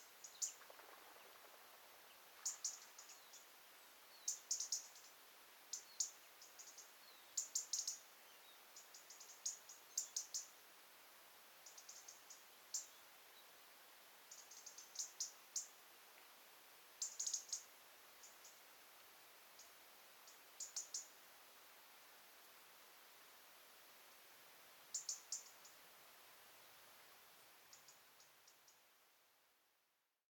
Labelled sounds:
European Robin (Erithacus rubecula)
- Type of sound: call